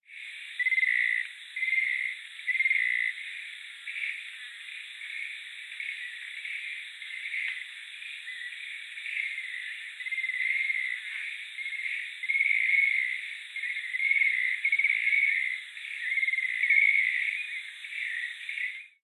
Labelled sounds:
White-bellied Pygmy Tyrant (Myiornis albiventris)
- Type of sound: ID certainty 100%. (Archiv. tape 525 side A track 70 seq. A)